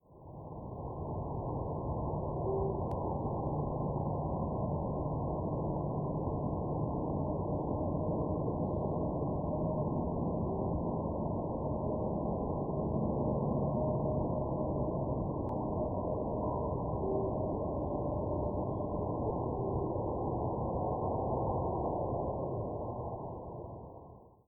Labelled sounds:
Long-eared Owl (Asio otus)
- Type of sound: song
- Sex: male
- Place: Samora Correia, Benavente, Santarém, Portugal
- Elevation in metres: 10
- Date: 2018-05-05 05:30